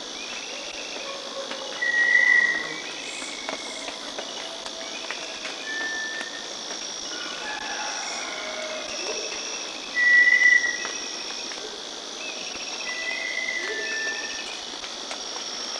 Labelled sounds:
Little Tinamou (Crypturellus soui)
- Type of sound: song